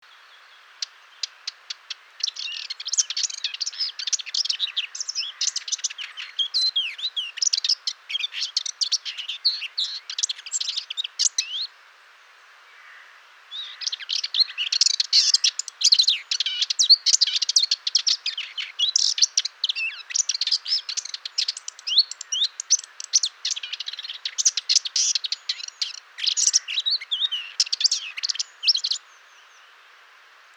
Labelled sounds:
Eastern Subalpine Warbler (Curruca cantillans)
- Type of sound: song
- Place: Lesches-en-Diois, Drome, Rhone-Alpes, France
- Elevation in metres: 950
- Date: 2013-05-02 07:00